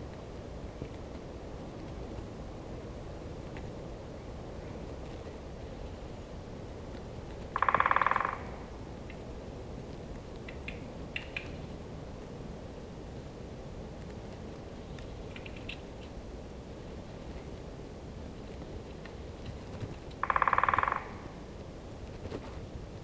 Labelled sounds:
Great Spotted Woodpecker (Dendrocopos major)
- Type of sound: drumming